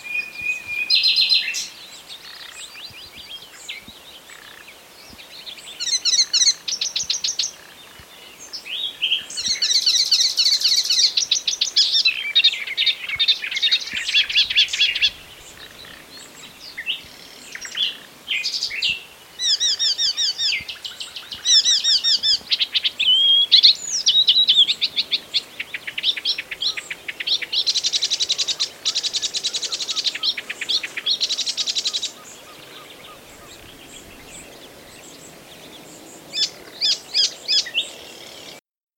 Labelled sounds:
Icterine Warbler (Hippolais icterina)
- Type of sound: song